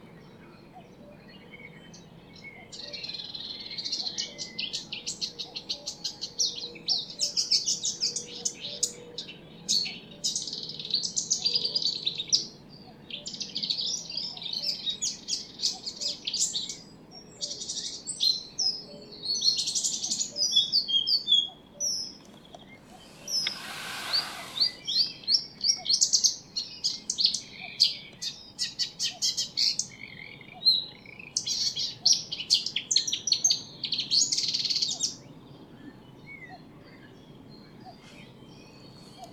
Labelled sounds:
Marsh Warbler (Acrocephalus palustris)
- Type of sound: song
- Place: Dahme-Spreewald (near Königs Wusterhausen), Brandenburg, Germany
- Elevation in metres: 40
- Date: 2020-05-23 08:52